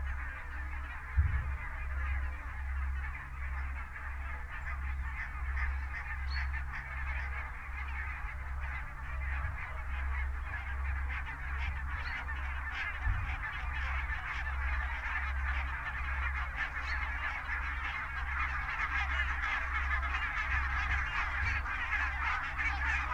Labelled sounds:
Barnacle Goose (Branta leucopsis)